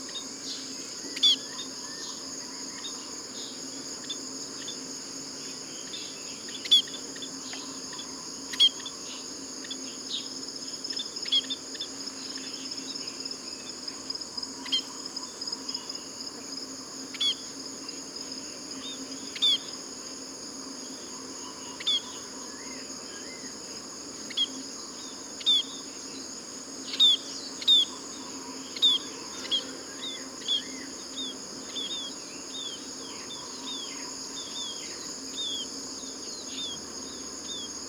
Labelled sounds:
Scaly-breasted Munia (Lonchura punctulata)
- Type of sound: call
- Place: Jiji Township, Taiwan
- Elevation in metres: 260
- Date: 2020-09-29 08:00